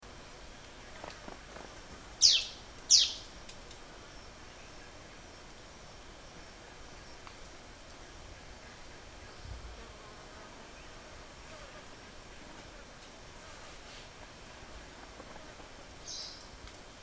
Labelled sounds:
Scaly-crowned Babbler (Malacopteron cinereum)
- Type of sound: call
- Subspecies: indochinense
- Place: Sangkrous Preychheu Community Forest, Cambodia
- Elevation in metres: 60
- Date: 2010-11-13 09:30
- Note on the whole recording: seems to be a pair. This recording is in two parts - this being part 1